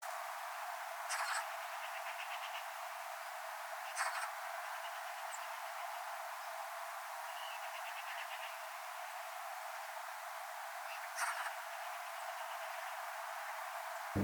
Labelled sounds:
Eurasian Magpie (Pica pica)
- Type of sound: call
- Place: Bylym, Elbrusskiy rayon, Kabardino-Balkarskaya Republits, Russian Federation
- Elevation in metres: 1100
- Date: 2016-10-11 08:00